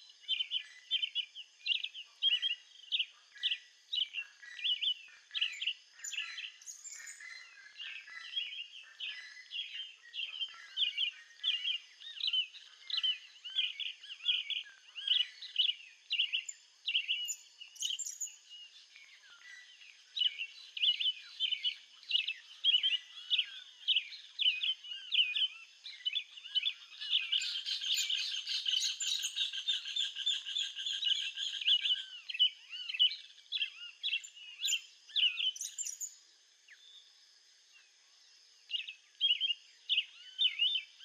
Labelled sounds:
Black-billed Thrush (Turdus ignobilis)
- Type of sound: song